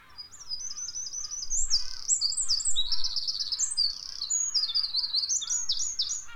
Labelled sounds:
Eurasian Wren (Troglodytes troglodytes)
- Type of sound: song
- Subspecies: indigenus
- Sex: male
- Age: adult
- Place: Skokholm Island, by the farmhouse, Pembrokeshire, Wales, United Kingdom
- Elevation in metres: 40
- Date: 2017-07-05 07:30